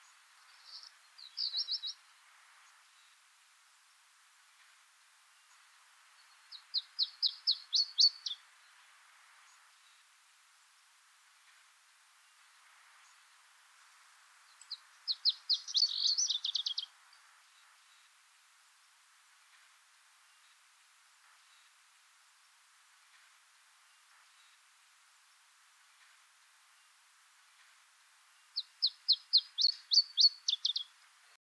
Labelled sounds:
Iberian Chiffchaff (Phylloscopus ibericus)
- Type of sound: song